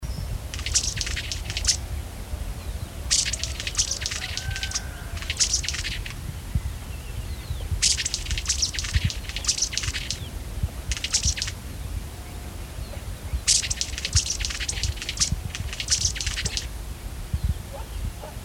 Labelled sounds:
Red-tailed Comet (Sappho sparganurus)
- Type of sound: song
- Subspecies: sapho
- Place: Tucumán: Quilmes road, Argentina
- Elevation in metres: 1770
- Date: 2007-04-25 07:45
- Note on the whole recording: Arid scrub with cacti and Prosopis trees on sandy soil